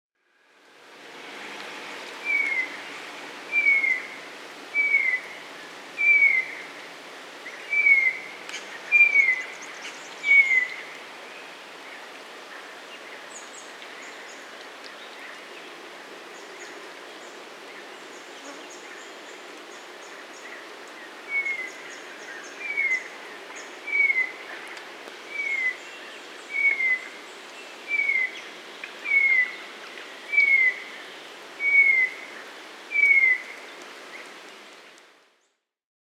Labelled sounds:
Crested Shriketit (Falcunculus frontatus)
- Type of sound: song
- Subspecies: frontatus
- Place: Coorongooba campground, Wollemi NP, New South Wales, Australia
- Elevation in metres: 280
- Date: 2019-03-04 08:30